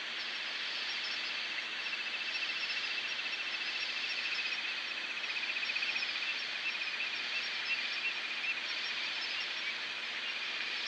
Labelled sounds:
Spotted Nothura (Nothura maculosa)